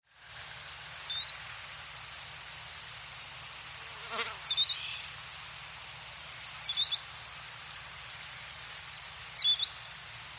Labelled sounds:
Green Sandpiper (Tringa ochropus)
- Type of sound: call, flight call
- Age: adult
- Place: Gmina Baranów (near Baranów), powiat grodziski, Mazowieckie, Poland
- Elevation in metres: 90
- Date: 2021-07-25 11:00